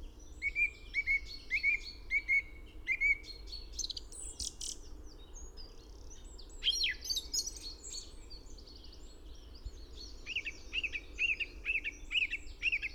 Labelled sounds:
Song Thrush (Turdus philomelos)
- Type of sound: song